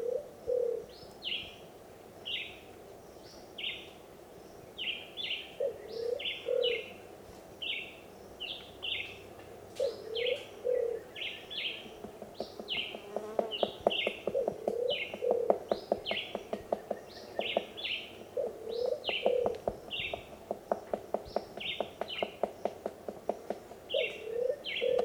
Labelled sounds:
White-crowned Pigeon (Patagioenas leucocephala)
- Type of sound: song